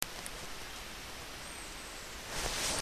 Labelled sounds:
Ashy-headed Tyrannulet (Phyllomyias cinereiceps)
- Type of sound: song
- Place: La Aurora, Galan, Yariguies, Santander, Colombia
- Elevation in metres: 2700